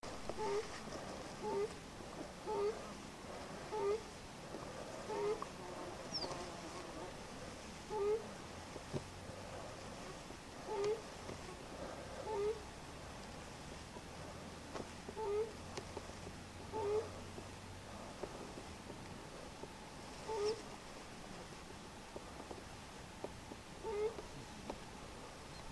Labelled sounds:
Ruddy Shelduck (Tadorna ferruginea)
- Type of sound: call
- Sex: male
- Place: Khongoryn Sand Dunes, Mongolia
- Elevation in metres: 1400
- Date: 2018-06-14 18:00
- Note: Male calling with mate nearby